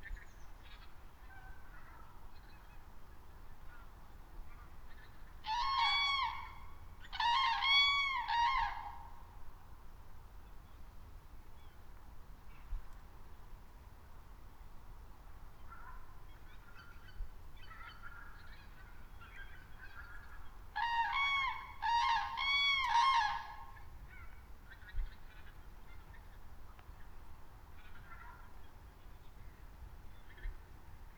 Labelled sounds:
Common Crane (Grus grus)
- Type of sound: call